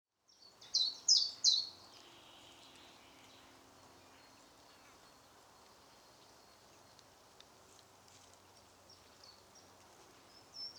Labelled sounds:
Common Chiffchaff (Phylloscopus collybita)
- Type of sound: song
- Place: Valdurenque, Tarn, Occitanie, France
- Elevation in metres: 220
- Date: 2023-03-22 11:50
- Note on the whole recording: High-pass filtered. ls14 + esm aom5024